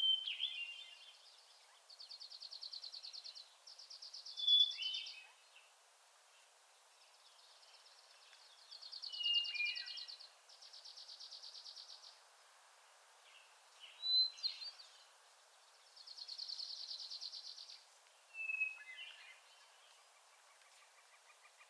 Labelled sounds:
Northern Flicker (Colaptes auratus)